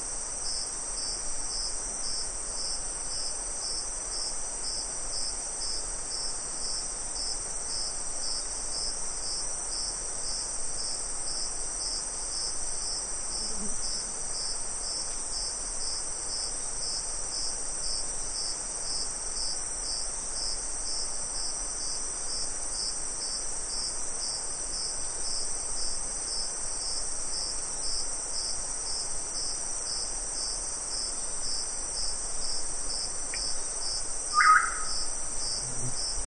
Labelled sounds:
Black-capped Tinamou (Crypturellus atrocapillus)
- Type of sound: song